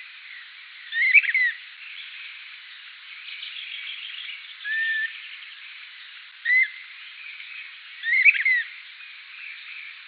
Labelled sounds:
Swainson's Flycatcher (Myiarchus swainsoni)
- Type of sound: song